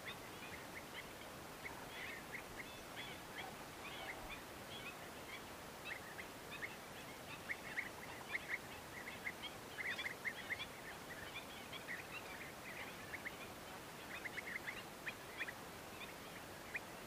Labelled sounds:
European Bee-eater (Merops apiaster)